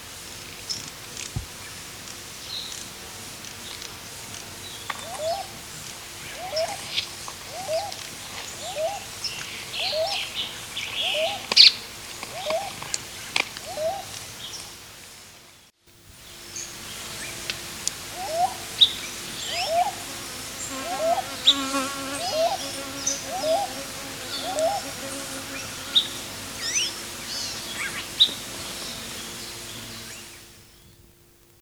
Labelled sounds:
Ecuadorian Ground Dove (Columbina buckleyi)
- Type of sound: song